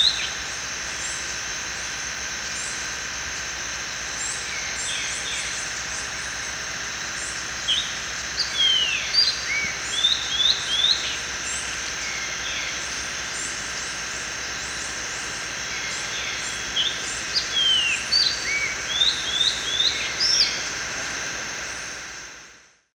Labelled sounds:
Epaulet Oriole (Icterus cayanensis)
- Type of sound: dawn song